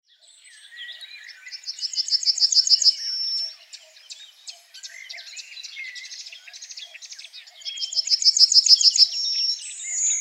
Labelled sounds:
Yellowhammer (Emberiza citrinella)
- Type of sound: song
- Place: Lümanda vald, Saaremaa, Estonia
- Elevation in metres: 0
- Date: 2017-06-15 03:43
- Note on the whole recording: Song type BC. Continuation of XC393815. Recorded from webcam Beaver (Kobras), Lümanda vald, Saaremaa, Estonia